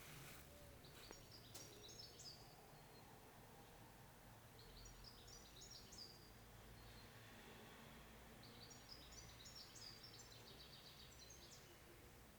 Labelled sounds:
European Goldfinch (Carduelis carduelis)
- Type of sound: song
- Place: Sorgente del Cantaro, Rieti, Provincia di Rieti, Lazio, Italy
- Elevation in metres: 400
- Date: 2020-04-27 19:00